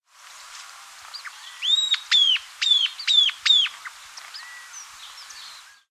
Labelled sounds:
Southern Beardless Tyrannulet (Camptostoma obsoletum)
- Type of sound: song
- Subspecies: sclateri
- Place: Abra Porculla, Piura, Peru
- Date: 2007-12-26 06:50
- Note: ID certainty 100%. (Archiv. tape 522 side A track 10 seq. A)